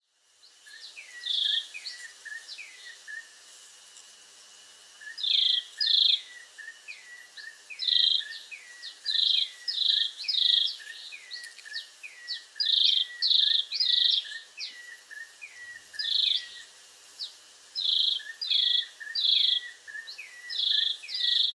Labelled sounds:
Dark-necked Tailorbird (Orthotomus atrogularis)
- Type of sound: song
- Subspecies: atrogularis
- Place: Gunung Kijang trail, Bintan Regency, Riau Islands, Indonesia
- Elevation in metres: 30
- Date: 2024-04-07 10:30